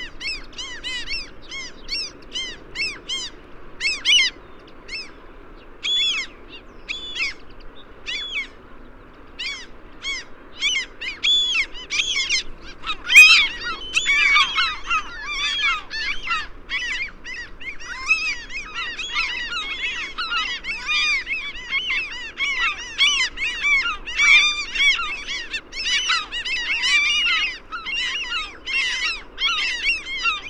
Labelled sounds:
Common Gull (Larus canus)